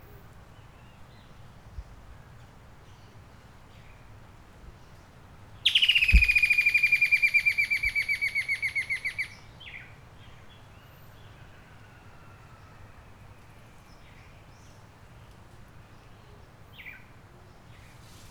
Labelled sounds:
Straight-billed Woodcreeper (Dendroplex picus)
- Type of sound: song
- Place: Falls of the Madiera, Pando/Beni, BO, Bolivia
- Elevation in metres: 150
- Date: 2005-10-27 06:45
- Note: track T273. Habitat: Island. Weather: Hot, humid. Perch height: 3m. Distance to observer: 10m. Id-ed by: Voice+Sight. Sex of main vocalizer: ?. Number vocalizing: 1